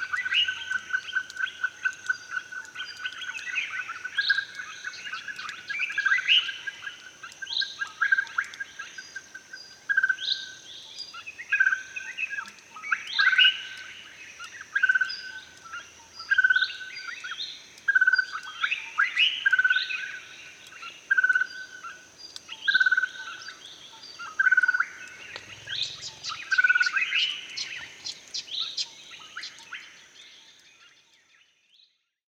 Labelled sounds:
Yellow-fronted Tinkerbird (Pogoniulus chrysoconus)
- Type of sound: song
- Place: Makhado Local Municipality (near Louis Trichardt), Vhembe District Municipality, Limpopo, South Africa
- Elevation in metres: 1100
- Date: 2023-09-02 16:30